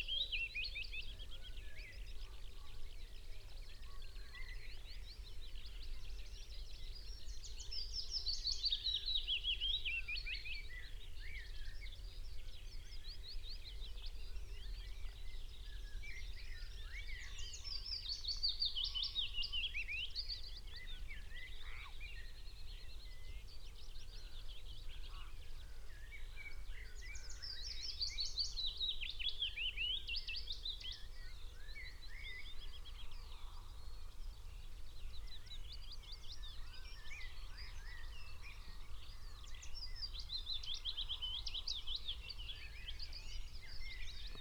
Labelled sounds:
Willow Warbler (Phylloscopus trochilus)
- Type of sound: song